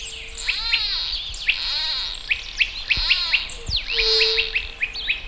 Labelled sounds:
White-tipped Plantcutter (Phytotoma rutila)
- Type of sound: song
- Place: Comarapa, Santa Cruz, Bolivia
- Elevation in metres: 1700
- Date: 1994-12-24 07:00
- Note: ID certainty 100%. (Archiv. tape 26 side A track 48 seq. B)